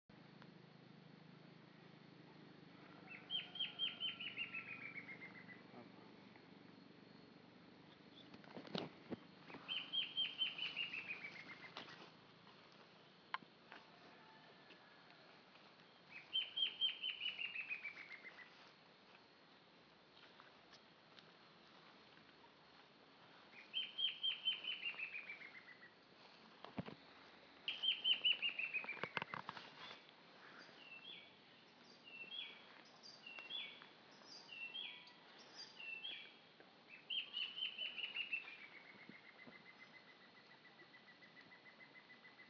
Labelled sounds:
Parker's Antbird (Cercomacroides parkeri)
- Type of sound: song
- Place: Jardin Antioquia - Alto de las Flores, Colombia
- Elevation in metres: 2000
- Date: 2014-12-14 10:30
- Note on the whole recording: No modification of recording. Calling from low sub-canopy. Site also known as Morro Amarillo